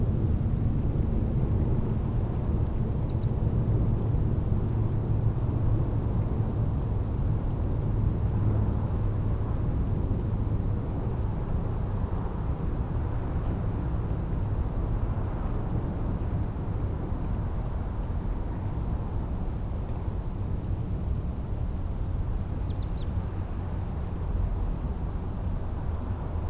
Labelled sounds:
Wood Sandpiper (Tringa glareola)
- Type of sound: nocturnal flight call
- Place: Fléron, Liège, Wallonie, Belgium
- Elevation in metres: 200
- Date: 2023-08-29 23:57